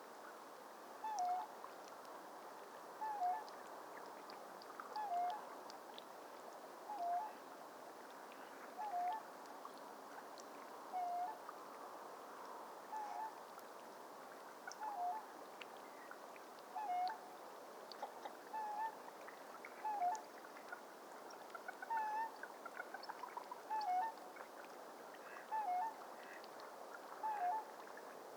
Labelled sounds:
Black Swan (Cygnus atratus)
- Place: Sainte-Gemmes-sur-Loire, Maine-et-Loire, Pays de la Loire, France
- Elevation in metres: 20
- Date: 2021-03-21 03:00